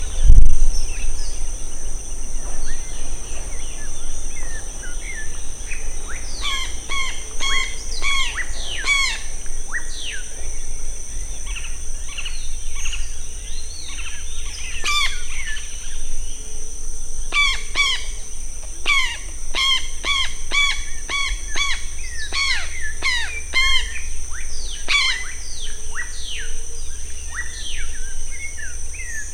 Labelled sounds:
Brown Jay (Psilorhinus morio)
- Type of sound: song
- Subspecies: morio
- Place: Camelia Roja, San Juan Bautista Tuxtepec, Oaxaca, Mexico
- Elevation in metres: 80
- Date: 2007-06-01 08:30